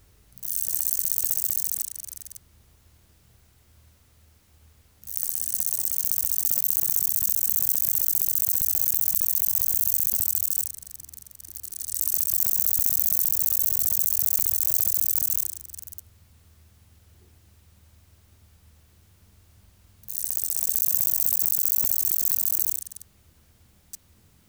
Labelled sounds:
Long-winged Conehead (Conocephalus fuscus)
- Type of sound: calling song, rivalry song
- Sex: male
- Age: adult
- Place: Ooipolder Nijmegen, Netherlands
- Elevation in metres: 10
- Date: 1993-09-27
- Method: studio recording
- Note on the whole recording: 2m, lang aangehouden roep, 22,5°C, setting:10